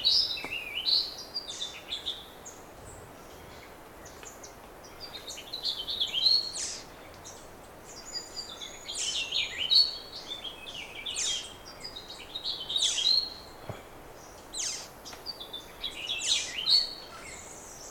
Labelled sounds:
Russet-crowned Warbler (Myiothlypis coronata)